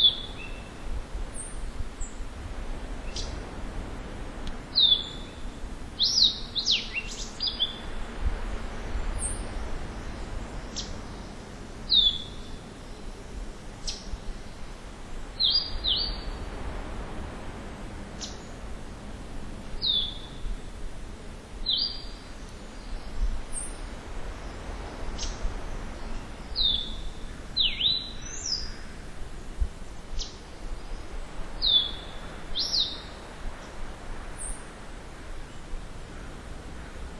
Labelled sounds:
Sooty Fox Sparrow (Passerella unalaschcensis)
- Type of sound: song